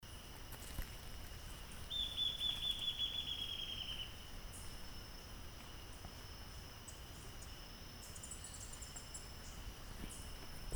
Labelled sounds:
Duida Woodcreeper (Lepidocolaptes duidae)
- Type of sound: call, dawn song
- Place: Reserva Maycu, Nangaritza, Provincia de Zamora Chinchipe, Ecuador
- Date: 2018-04-20 08:00